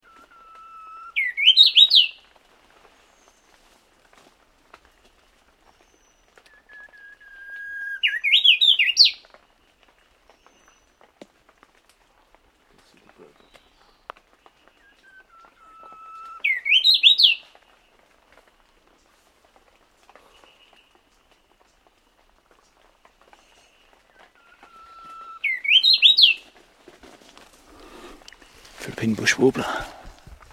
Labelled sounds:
Philippine Bush Warbler (Horornis seebohmi)
- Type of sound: song
- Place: Mount Polis, Luzon, Philippines
- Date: 2009-04-21 09:00